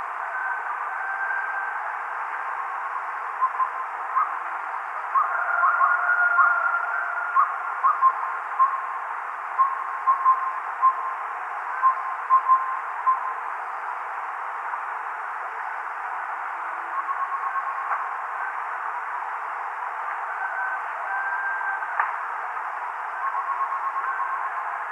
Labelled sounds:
Collared Owlet (Taenioptynx brodiei)
- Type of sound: song